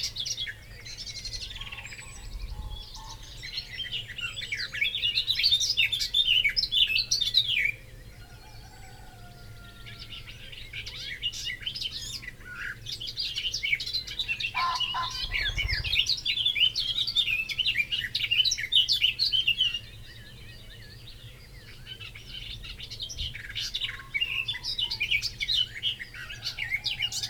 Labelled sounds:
Garden Warbler (Sylvia borin)
- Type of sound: song